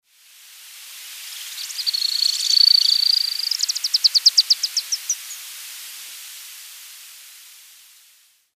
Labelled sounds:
Buff-winged Cinclodes (Cinclodes fuscus)
- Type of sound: song
- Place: PN Puyehue, X Region, Chile
- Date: 1999-11-11